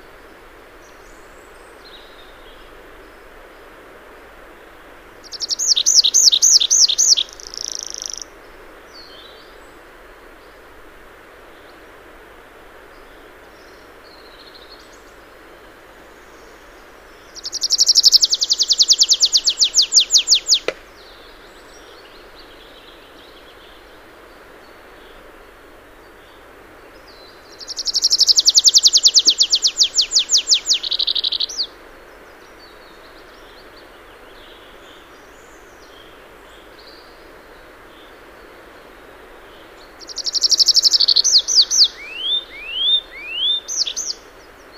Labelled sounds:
Tree Pipit (Anthus trivialis)
- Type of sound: song